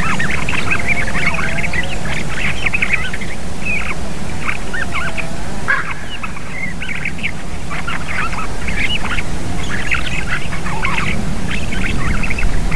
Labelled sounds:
Fieldfare (Turdus pilaris)
- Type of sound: song